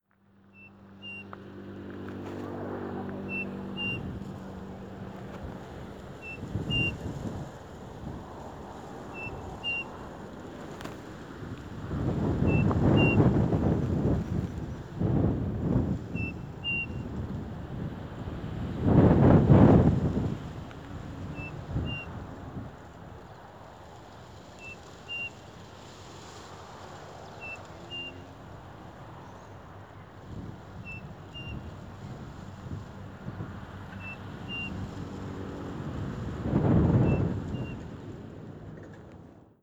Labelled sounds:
Striped Cuckoo (Tapera naevia)
- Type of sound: song
- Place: Posadas, Capital, Misiónes, Argentina
- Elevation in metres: 90
- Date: 2016-10-27 17:00
- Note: Individuo vocalizando en un sector de vegetación arbustiva a 50 metros de la Avenida Chacabuco de la Ciudad de Posadas